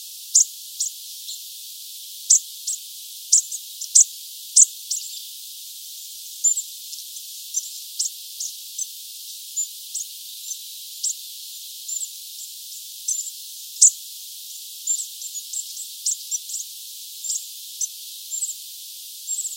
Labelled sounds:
American Bushtit (Psaltriparus minimus)
- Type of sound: call